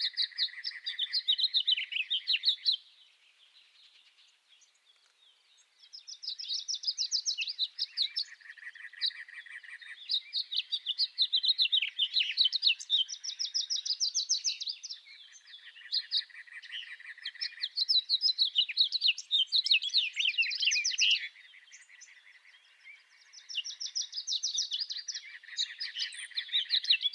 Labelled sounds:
House Finch (Haemorhous mexicanus)